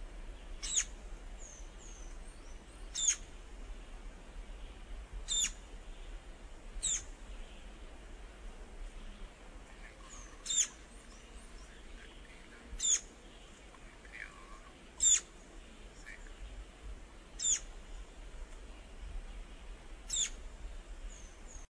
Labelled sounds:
Buff-browed Foliage-gleaner (Syndactyla rufosuperciliata)